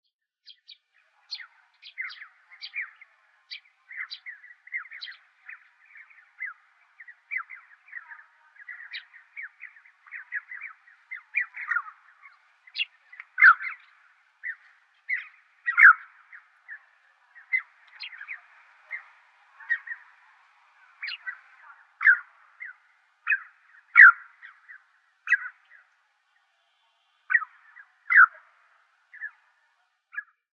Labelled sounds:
Red-billed Chough (Pyrrhocorax pyrrhocorax)
- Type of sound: call
- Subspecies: himalayanus
- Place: Yila Grassland, Shangri-la, Diqing, Yunnan, China
- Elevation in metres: 3300
- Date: 2021-07-11 13:30